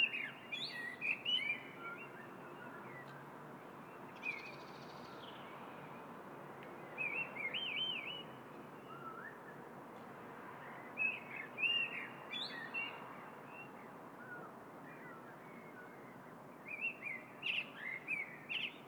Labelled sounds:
Common Blackbird (Turdus merula)
- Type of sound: song